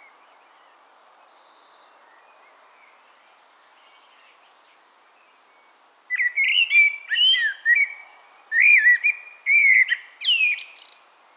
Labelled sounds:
Common Blackbird (Turdus merula)
- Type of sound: song